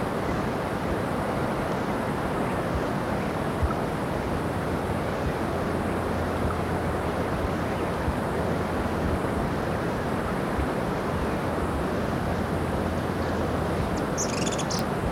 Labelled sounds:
Agile Tit-Tyrant (Uromyias agilis)